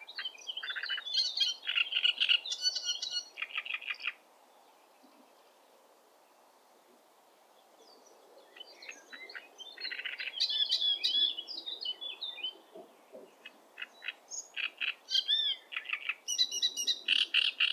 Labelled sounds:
Great Reed Warbler (Acrocephalus arundinaceus)
- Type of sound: song